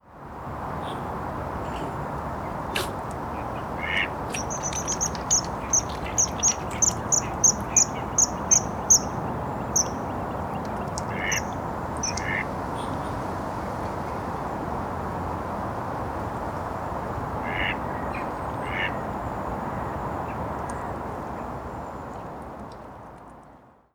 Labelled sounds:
Common Kingfisher (Alcedo atthis)
- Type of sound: flight call
- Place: Coombe Country park, Coventry, Warwickshire, England, United Kingdom
- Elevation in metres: 80
- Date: 2020-10-15 16:02